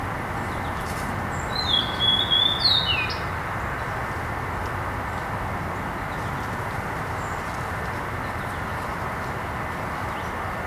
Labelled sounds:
Red Fox Sparrow (Passerella iliaca)
- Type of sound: subsong
- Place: Hawk Rise Sanctuary (near Linden), Union County, New Jersey, United States
- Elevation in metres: 0
- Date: 2019-11-25 07:30